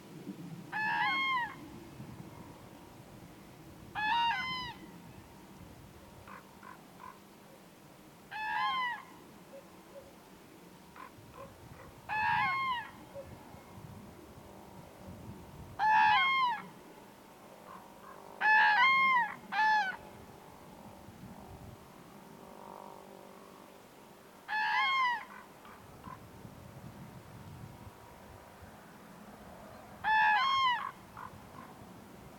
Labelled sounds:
Common Crane (Grus grus)
- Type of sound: call
- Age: adult
- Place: Gmina Krzywiń (near Krzywiń), Kościan County, Greater Poland Voivodeship, Poland
- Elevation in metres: 70
- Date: 2022-12-22 09:15
- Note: Meadows complex in a small river valley. 2 birds calling from a ground. No edit